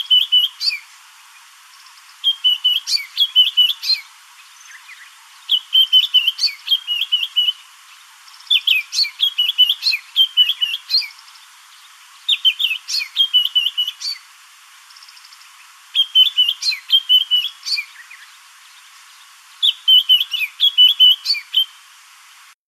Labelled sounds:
White-browed Scrub Robin (Cercotrichas leucophrys)
- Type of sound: song